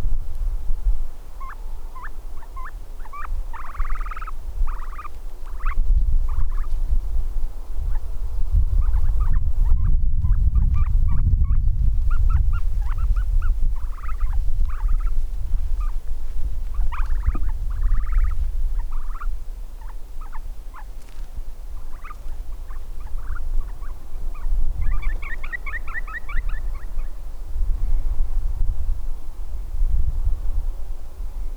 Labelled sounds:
Rufous-bellied Seedsnipe (Attagis gayi)
- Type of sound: call